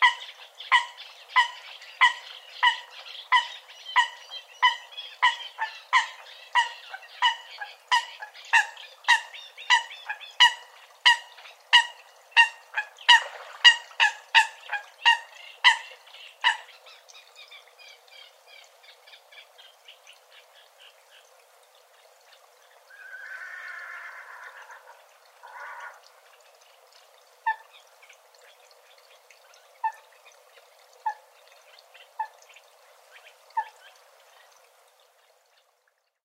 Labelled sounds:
Eurasian Coot (Fulica atra)
- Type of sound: call